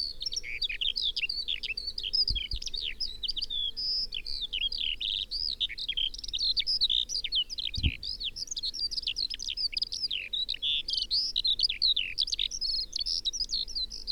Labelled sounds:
Eurasian Skylark (Alauda arvensis)
- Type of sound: song